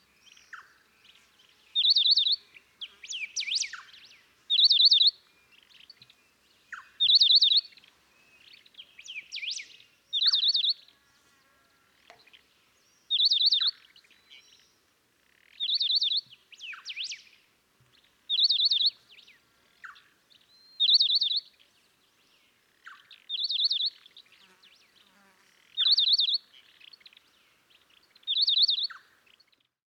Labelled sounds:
Many-colored Chaco Finch (Saltatricula multicolor)
- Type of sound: song